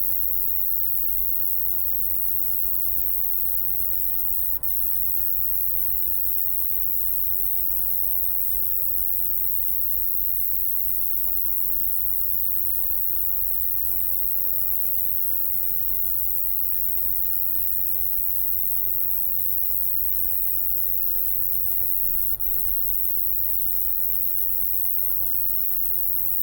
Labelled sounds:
Large Conehead (Ruspolia nitidula)
- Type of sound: calling song
- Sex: male
- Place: Ancienne gare ferrovière du chemin des Pignes Central-Var de Rians (near Rians), Var, Provence-Alpes-Côte d'Azur, France
- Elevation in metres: 360
- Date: 2022-09-05 20:00